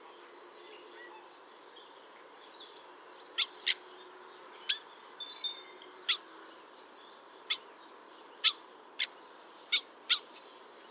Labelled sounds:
Common Starling (Sturnus vulgaris)
- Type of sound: song